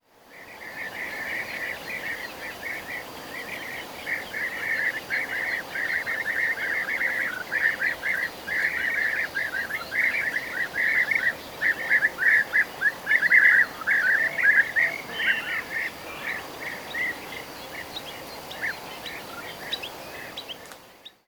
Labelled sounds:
European Bee-eater (Merops apiaster)
- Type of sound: flight call
- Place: Marjal dels Moros (Sagunt), Valencia, Comunidad Valenciana, Spain
- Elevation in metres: 0
- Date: 2020-06-18 06:37
- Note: Entorno de carrizal y lámina de agua somera salpicado de Tamarix